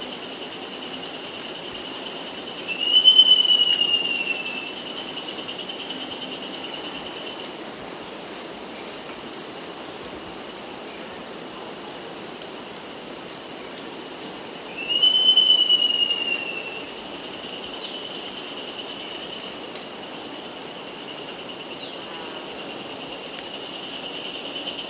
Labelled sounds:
Slaty-crowned Antpitta (Grallaricula nana)